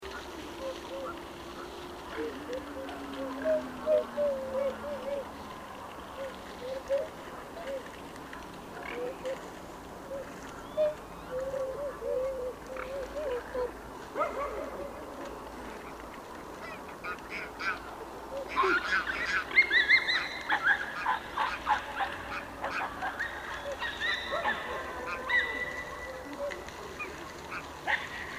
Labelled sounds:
Tundra Swan (Cygnus columbianus)
- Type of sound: call takeoff
- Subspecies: bewickii
- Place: Modlin - Estuary of Narew and Wkra Rivers, Poland
- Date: 2011-03-12 9:20
- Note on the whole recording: call takeoff 5 birds and sounds of wings